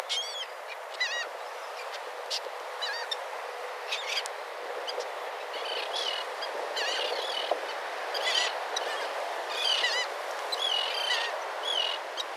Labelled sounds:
Common Tern (Sterna hirundo)
- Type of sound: call
- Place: Middletown Township (near Highlands), Monmouth County, New Jersey, United States
- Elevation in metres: 0
- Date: 2020-09-04 08:00